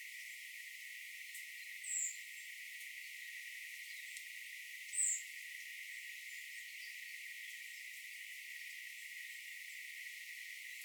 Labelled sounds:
Common Blackbird (Turdus merula)
- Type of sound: call